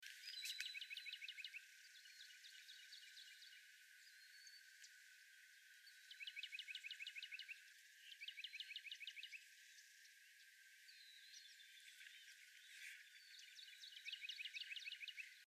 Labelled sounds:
Carolina Wren (Thryothorus ludovicianus)
- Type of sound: call, song
- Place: Santiago, Santiago, Nuevo León, Mexico
- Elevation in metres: 460
- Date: 2018-01-07 08:30
- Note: In the bushes near the dam